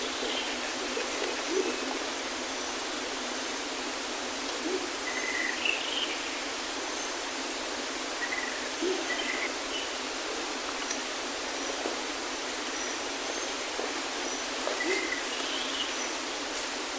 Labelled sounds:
Amazonian Motmot (Momotus momota)
- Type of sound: subsong
- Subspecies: marcgravianus
- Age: adult
- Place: RPPN Gargaú, Santa Rita-PB, Paraíba, Brazil
- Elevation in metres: 30
- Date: 2022-08-16 07:00